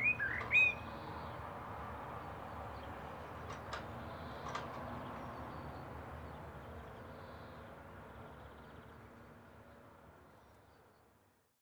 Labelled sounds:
Common Blackbird (Turdus merula)
- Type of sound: song